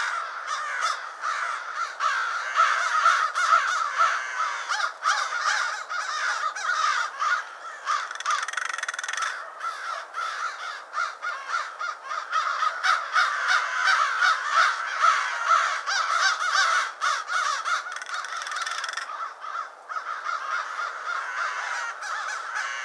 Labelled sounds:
American Crow (Corvus brachyrhynchos)
- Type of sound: call